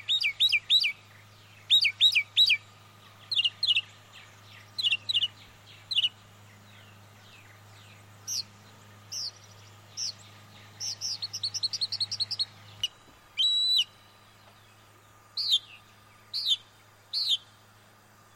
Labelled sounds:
Northern Mockingbird (Mimus polyglottos)